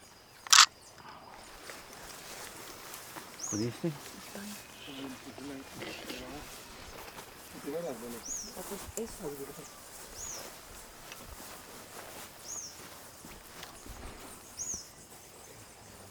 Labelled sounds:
White-fronted Tyrannulet (Phyllomyias zeledoni)
- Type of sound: song